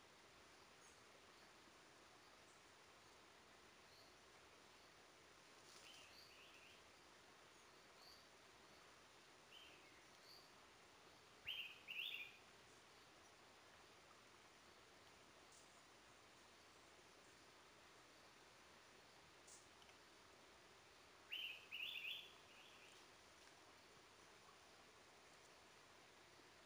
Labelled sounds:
Araripe Manakin (Antilophia bokermanni)
- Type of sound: song